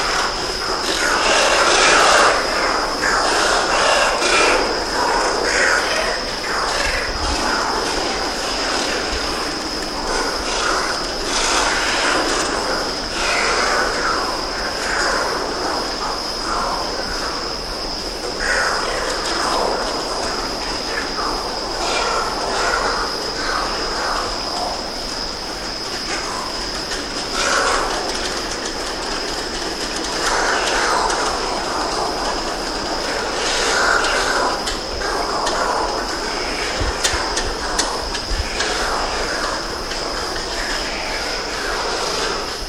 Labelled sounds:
Oilbird (Steatornis caripensis)
- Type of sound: Calls in the cave